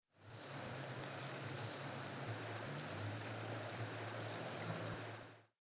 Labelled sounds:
European Robin (Erithacus rubecula)
- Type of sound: call
- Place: Björn, Uppland, Sweden
- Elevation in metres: 0
- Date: 2011-09-18 06:55